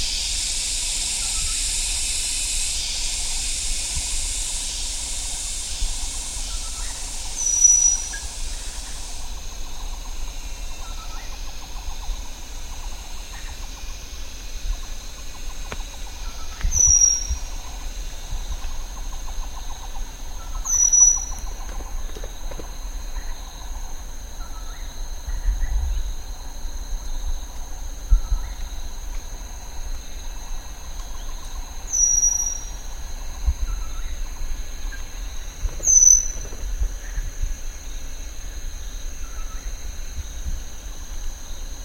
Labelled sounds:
Blue Whistling Thrush (Myophonus caeruleus)
- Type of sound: call